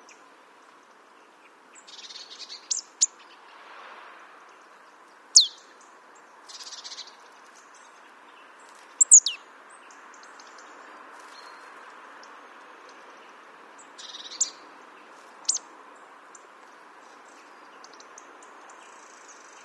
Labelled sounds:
Marsh Tit (Poecile palustris)
- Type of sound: call